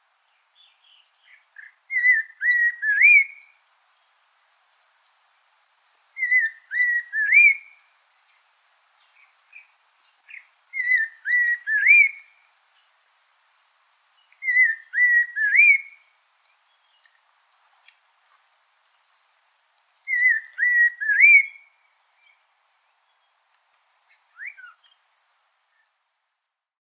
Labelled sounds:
Abbott's Babbler (Malacocincla abbotti)